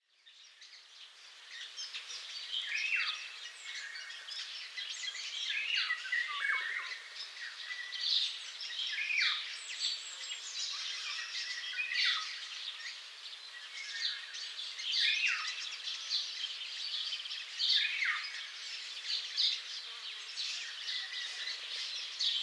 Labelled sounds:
Eurasian Golden Oriole (Oriolus oriolus)
- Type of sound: song
- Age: adult
- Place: Pusztaeldorado (near Tiszagyenda), Tiszafüred District, Jász-Nagykun-Szolnok, Hungary
- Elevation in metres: 80
- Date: 2021-07-08 7:16